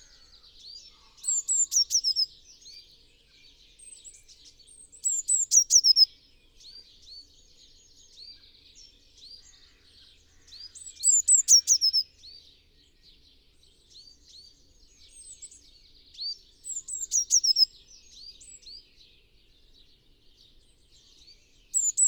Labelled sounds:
Eurasian Blue Tit (Cyanistes caeruleus)